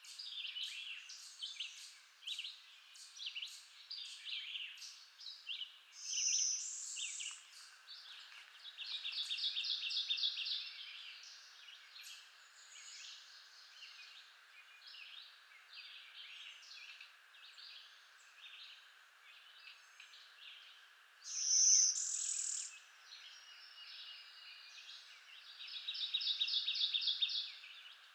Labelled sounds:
Blue-winged Warbler (Vermivora cyanoptera)
- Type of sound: song